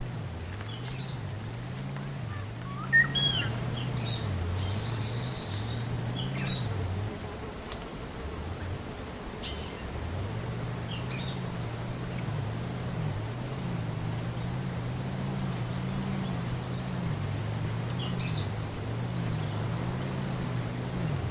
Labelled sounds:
Sooty-fronted Spinetail (Synallaxis frontalis)
- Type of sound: song
- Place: Pilcomayo, Formosa, Argentina
- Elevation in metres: 80
- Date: 2018-04-18 12:00
- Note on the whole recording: Grabación un poco sucia con el viento y la maquina de cesped dentro del Estero Poi en el Parque Nacional Pilcomayo. Aun asi Synallaxis frontalis vocalizando a pocos metros del grabador